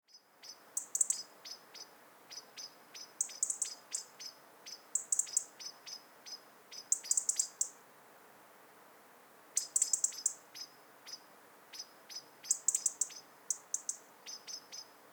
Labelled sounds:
European Robin (Erithacus rubecula)
- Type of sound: call
- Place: Cordes-sur-Ciel, Tarn, Occitanie, France
- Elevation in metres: 280
- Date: 2022-01-15 07:50
- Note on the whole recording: High-pas filtered (1250Hz, 6dB). d100 + internal mics